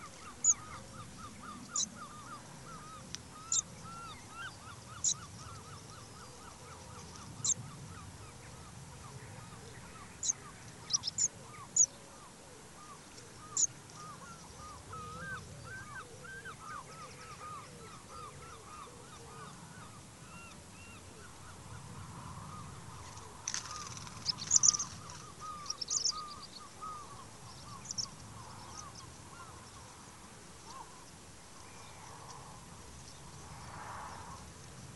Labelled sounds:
Meadow Pipit (Anthus pratensis)
- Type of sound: begging call